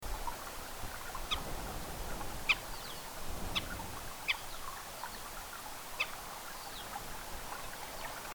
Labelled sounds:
Blue Swallow (Hirundo atrocaerulea)
- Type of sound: flight call
- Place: Chelinda camp area, Nyika NP, Rumphi, Northern Region, Malawi
- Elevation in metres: 2300
- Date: 2023-10-05